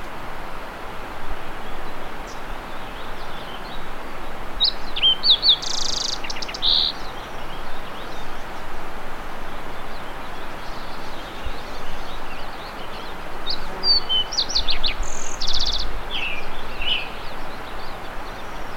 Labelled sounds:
Green-tailed Towhee (Pipilo chlorurus)
- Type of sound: song